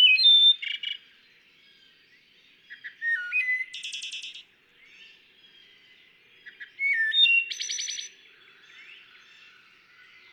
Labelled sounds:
Wood Thrush (Hylocichla mustelina)
- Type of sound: dawn song